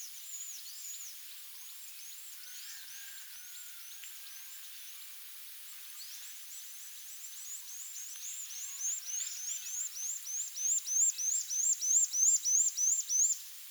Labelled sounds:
Indochinese Bush Lark (Mirafra erythrocephala)
- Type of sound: song